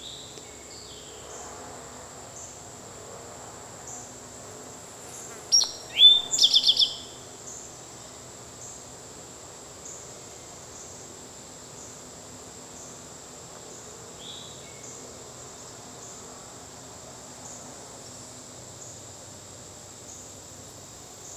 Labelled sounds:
Eastern Towhee (Pipilo erythrophthalmus)
- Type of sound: song